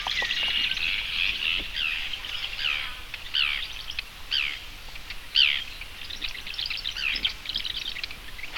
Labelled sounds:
Forster's Tern (Sterna forsteri)
- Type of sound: call
- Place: Anahuac NWR, TX 0 -, United States
- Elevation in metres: 100
- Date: 1999-04-08 07:00